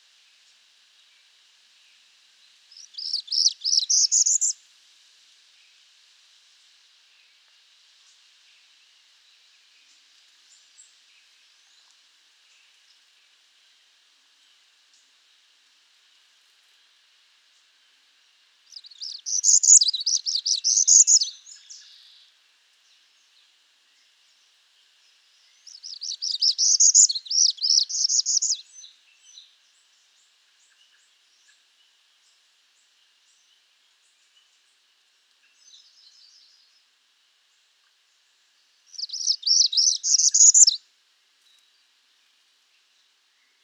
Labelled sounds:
Northern Parula (Setophaga americana)
- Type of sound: song